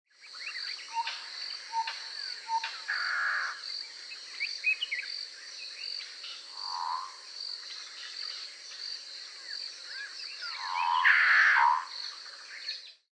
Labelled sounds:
Tropical Boubou (Laniarius major)
- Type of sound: call
- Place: Mutulanganga area, Southern province, Zambia
- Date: 2017-12-06 05:30